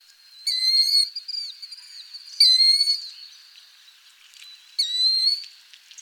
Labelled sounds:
Killdeer (Charadrius vociferus)
- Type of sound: alarm call
- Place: Sierra Morelos, Toluca, Estado de México, Mexico
- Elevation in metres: 2700
- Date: 2022-10-06 09:07